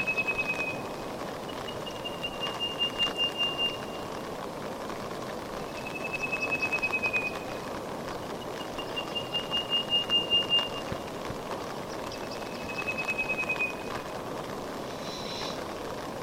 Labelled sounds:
Papuan Treecreeper (Cormobates placens)
- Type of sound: duet